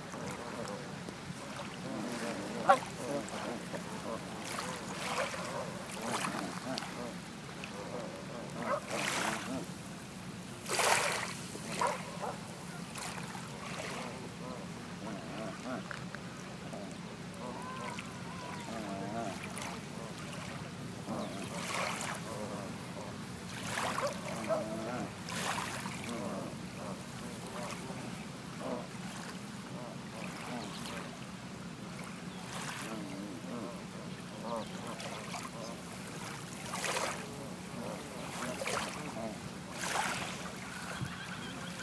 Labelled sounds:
Canada Goose (Branta canadensis)